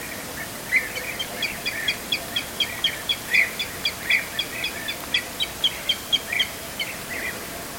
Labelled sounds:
Booted Eagle (Hieraaetus pennatus)
- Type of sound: call
- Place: Paul do Boquilobo, Golegã, Santarém District, Portugal
- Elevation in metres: 20
- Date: 2015-08-20 10:30